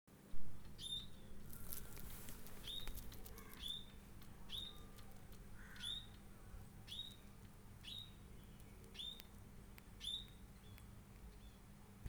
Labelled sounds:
Scaly-breasted Munia (Lonchura punctulata)
- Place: Kochi, Ernakulam, Kerala, India
- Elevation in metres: 10
- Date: 2021-06-30 18:30